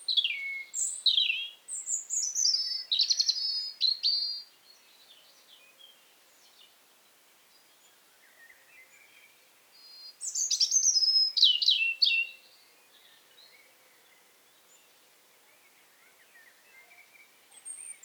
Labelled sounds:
European Robin (Erithacus rubecula)
- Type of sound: song